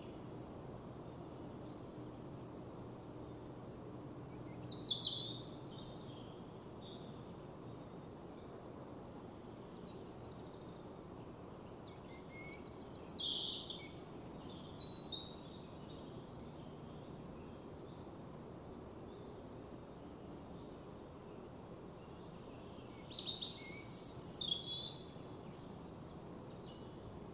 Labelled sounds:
European Robin (Erithacus rubecula)
- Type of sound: song